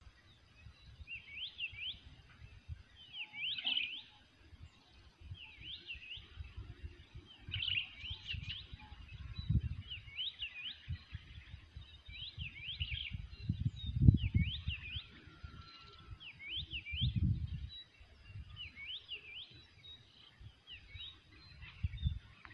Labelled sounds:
White-browed Scrub Robin (Cercotrichas leucophrys)
- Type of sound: song
- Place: Mandegee farm, oloitoktok, Kenya
- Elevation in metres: 1500
- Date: 2020-11-14 17:46